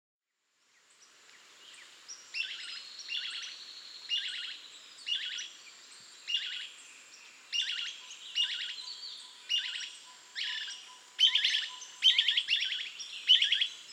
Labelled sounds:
Yellow-throated Flycatcher (Conopias parvus)
- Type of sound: call
- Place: Mozeskreek area, W Suriname, Suriname
- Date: 2014-03-14 10:45